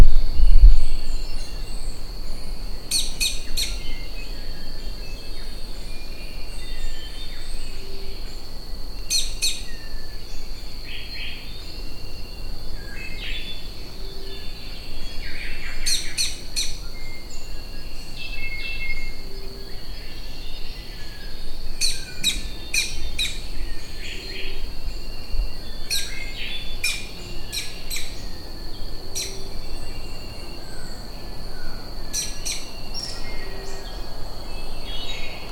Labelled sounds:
Azure-hooded Jay (Cyanolyca cucullata)
- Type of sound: call
- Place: Ranchería Puerto Antonio (near Nuevo Rosario Temextitlán), Santiago Comaltepec, Oaxaca, Mexico
- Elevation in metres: 1300
- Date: 2007-05-31 10:00